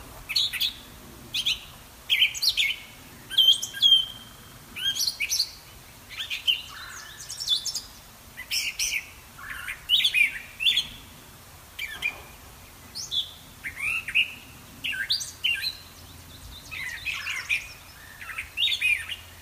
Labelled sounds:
Brown Thrasher (Toxostoma rufum)
- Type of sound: song